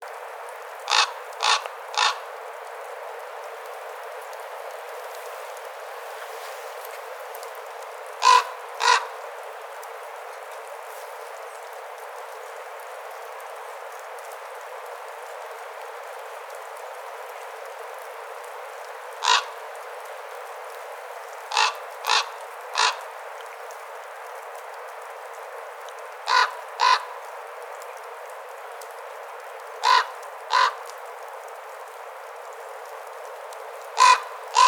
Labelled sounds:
Northern Raven (Corvus corax)
- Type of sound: call
- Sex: male
- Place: Cheboksary, gorod Cheboksary, Республика Чувашская - Чувашия, Russian Federation
- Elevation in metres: 190
- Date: 2014-03-15 13:30